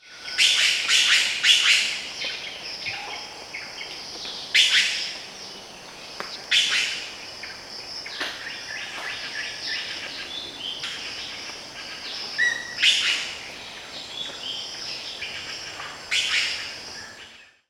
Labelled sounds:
Red-billed Blue Magpie (Urocissa erythroryncha)
- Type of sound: call
- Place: Huai Kha Khaeng Wildlife Sanctuary, Mae Poen District, Nakhon Sawan, Thailand
- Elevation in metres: 220
- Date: 2014-07-25 08:00